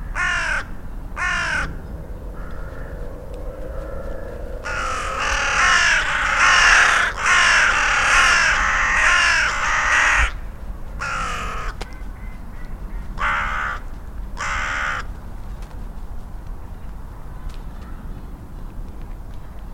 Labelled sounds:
Carrion Crow (Corvus corone)
- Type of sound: call